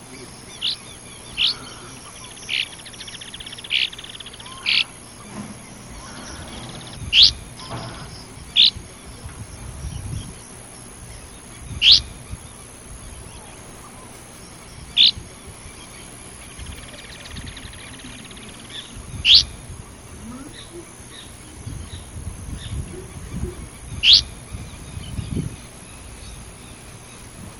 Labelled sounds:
White-winged Swallow (Tachycineta albiventer)
- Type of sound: alarm call, call, flight call, song
- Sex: female, male
- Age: adult
- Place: Goiânia, Goiânia, State of Goiás, Brazil
- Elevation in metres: 800
- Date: 2022-07-14 04:30